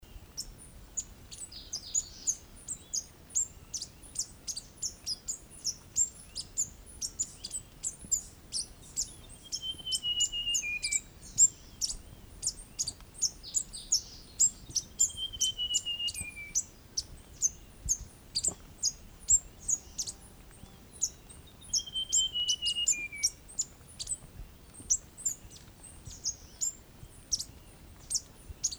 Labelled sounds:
Plushcap (Catamblyrhynchus diadema)
- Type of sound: song
- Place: 9km ENE Mindo, Pichincha, Ecuador
- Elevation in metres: 2200
- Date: 1997-07-19 06:00
- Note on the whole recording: Unseen, about 2m up in dense brush. IDed much later